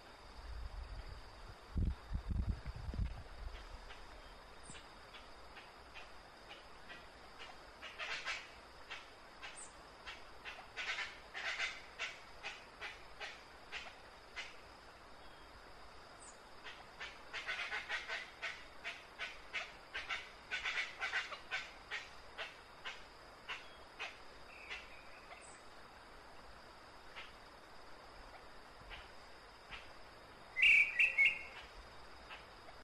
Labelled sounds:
Brown Tinamou (Crypturellus obsoletus)